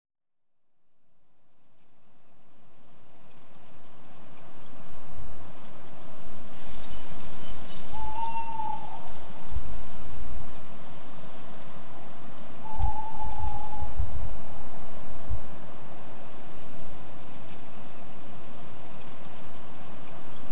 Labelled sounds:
Tawny Owl (Strix aluco)
- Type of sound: call, song
- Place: Bocchigliero, Provincia di Cosenza, Calabria, Italy
- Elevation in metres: 850
- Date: 2022-01-02 00:57